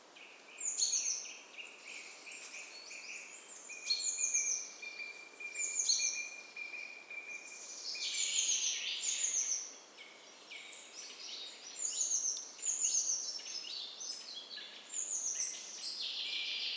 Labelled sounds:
Eurasian Nuthatch (Sitta europaea)
- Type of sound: call